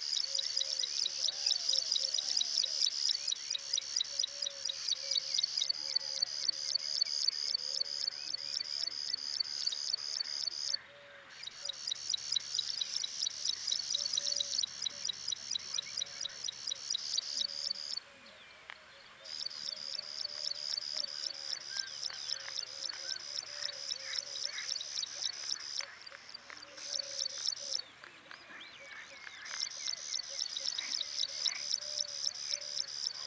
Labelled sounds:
Delicate Prinia (Prinia lepida)
- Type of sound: song